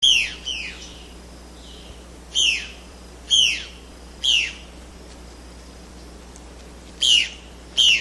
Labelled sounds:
Violaceous Jay (Cyanocorax violaceus)
- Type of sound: call
- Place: Peru Atalaya, Manu Road, Peru
- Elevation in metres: 500
- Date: 2006-05-09 12:00